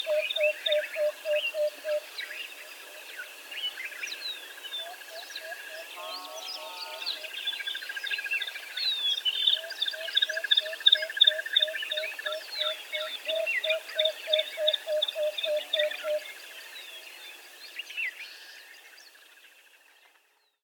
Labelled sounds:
Acacia Pied Barbet (Tricholaema leucomelas)
- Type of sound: call
- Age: adult
- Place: City of Matlosana (near Hauptsrus), Southern DC, North West, South Africa
- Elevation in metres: 1500
- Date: 2020-12-24 04:30
- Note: Two birds calling from thick bush very early morning